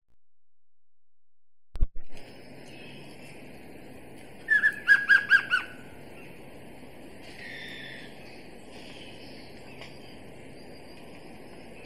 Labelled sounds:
Collared Trogon (Trogon collaris)
- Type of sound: song
- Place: Andes, Distrito Metropolitano de Quito, Pichincha, Ecuador
- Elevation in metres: 1300
- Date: 2013-01-17 09:30
- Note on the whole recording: after playback of its own song